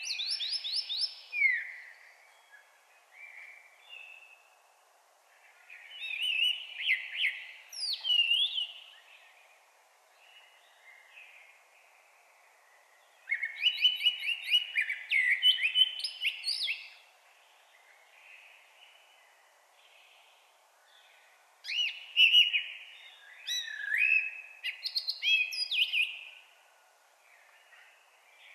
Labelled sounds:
Chinese Blackbird (Turdus mandarinus)